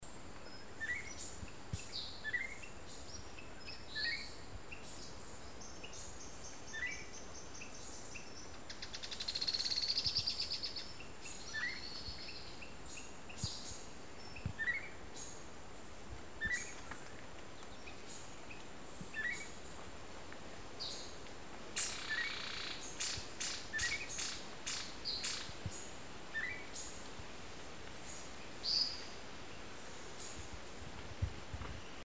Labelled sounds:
Greenish Tyrannulet (Phyllomyias virescens)
- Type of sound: call
- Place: Brazil Pq. Nat. Mun. Açude da Concórdia, Valença, RJ, Brazil
- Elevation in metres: 900
- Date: 2010-05-30 11:15